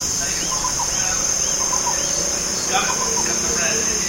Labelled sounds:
Lesser Coucal (Centropus bengalensis)
- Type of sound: call
- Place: Tambun, West Dumoga, North Sulawesi, Indonesia
- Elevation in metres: 160
- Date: 2013-09-22 09:30